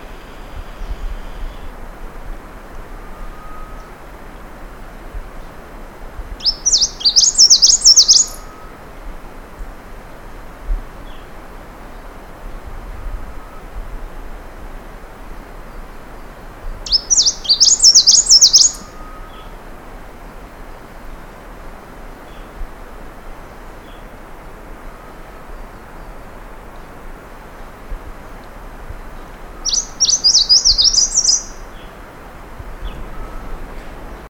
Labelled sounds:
Hartert's Leaf Warbler (Phylloscopus goodsoni)
- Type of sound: song